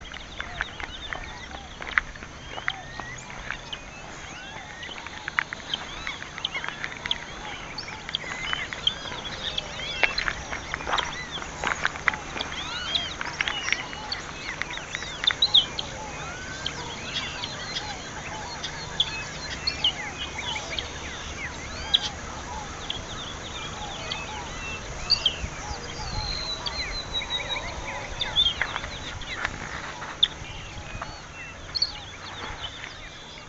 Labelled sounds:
Rusty-flanked Crake (Laterallus levraudi)
- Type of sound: call
- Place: Bachaquero, Venezuela
- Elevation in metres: 10
- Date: 2011-03-15